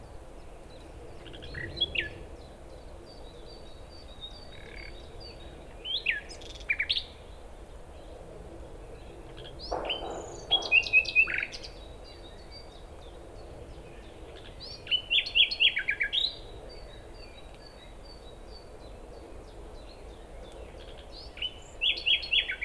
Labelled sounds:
Common Nightingale (Luscinia megarhynchos)
- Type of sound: song
- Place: Oostduinen, Meijendel, Den Haag, Netherlands
- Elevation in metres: 0
- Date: 2011-04-25 14:15